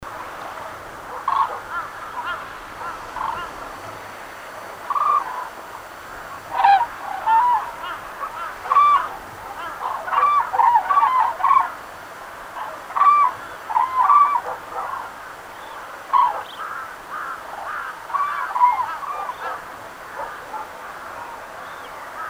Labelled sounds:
Black-necked Crane (Grus nigricollis)
- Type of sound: flight call
- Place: Phobjika Valley, Wangdu Phodrang, Bhutan
- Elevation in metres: 2900
- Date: 2019-11-10 17:03
- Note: Four birds taking off from feeding fields towards roost